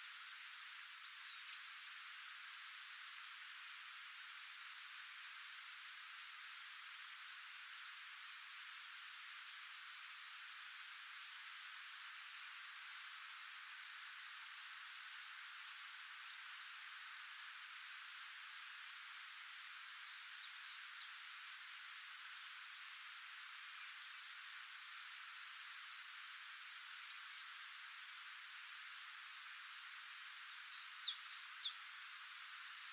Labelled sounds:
Goldcrest (Regulus regulus)